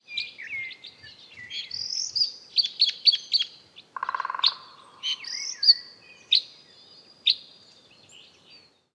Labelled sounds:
Red Crossbill (Loxia curvirostra)
- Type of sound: flight call, song
- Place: Degersjön, Umeå Municipality, Västerbottens län, Sweden
- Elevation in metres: 50
- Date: 2022-04-01 06:00